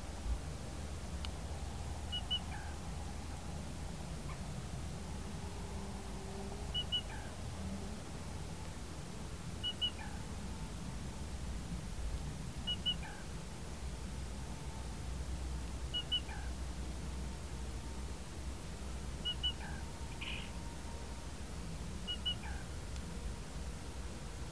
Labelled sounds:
Black Rail (Laterallus jamaicensis)
- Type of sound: song